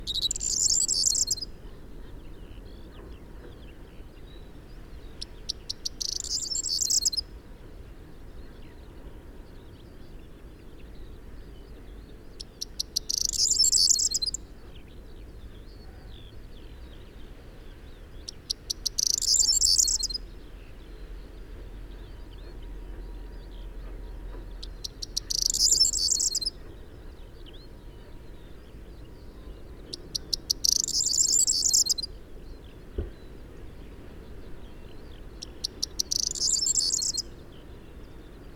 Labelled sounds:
Corn Bunting (Emberiza calandra)
- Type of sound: song
- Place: Ryedale District (near Helperthorpe), North Yorkshire, England, United Kingdom
- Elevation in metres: 80
- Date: 2018-04-25 04:36